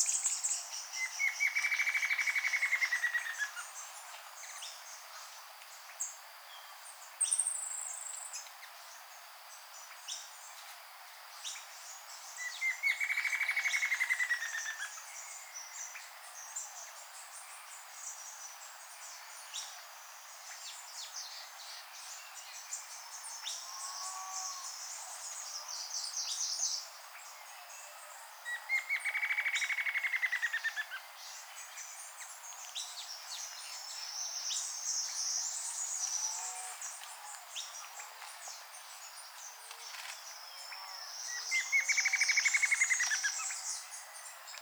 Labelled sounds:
Ash-throated Antwren (Herpsilochmus parkeri)
- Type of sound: song